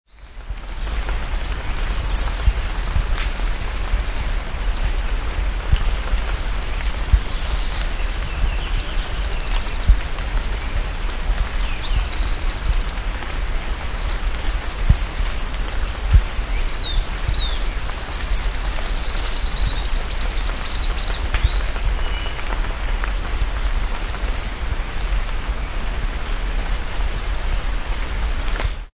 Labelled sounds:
Iquitos Gnatcatcher (Polioptila clementsi)
- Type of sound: song
- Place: Allpahuayo-Mishana Reserve, Loreto, Peru
- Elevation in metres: 150
- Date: 2010-06-01 9:15
- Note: After playback. 2 birds seen with large canopy flock